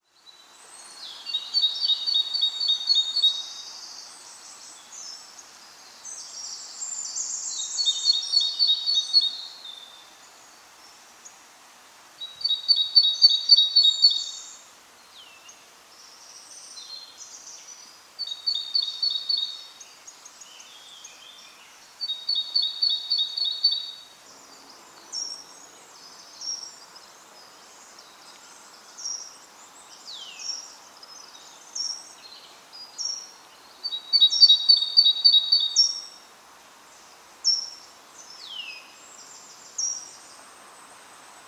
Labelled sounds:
Great Tit (Parus major)
- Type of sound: song
- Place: Parque do Bom Jesus (near Braga), Braga, Braga, Portugal
- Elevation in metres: 400
- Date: 2024-03-19 09:03